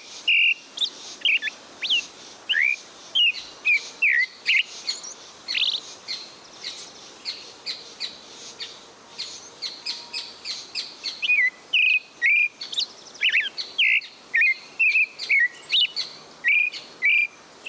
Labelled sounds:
Creamy-bellied Thrush (Turdus amaurochalinus)
- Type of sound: song